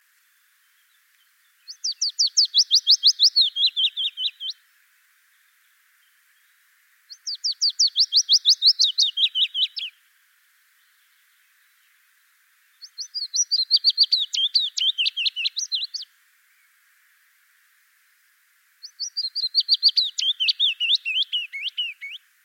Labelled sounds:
Willow Warbler (Phylloscopus trochilus)
- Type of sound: song
- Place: Thun, Thun, Bern, Switzerland
- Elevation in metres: 550
- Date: 2017-04-17 13:30
- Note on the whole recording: same ind. as XC364897